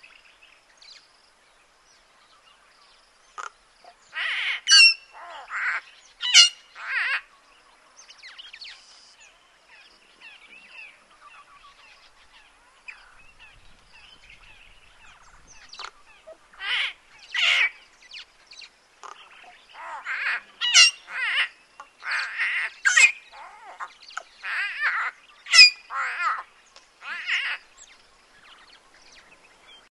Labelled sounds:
Splendid Starling (Lamprotornis splendidus)
- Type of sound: song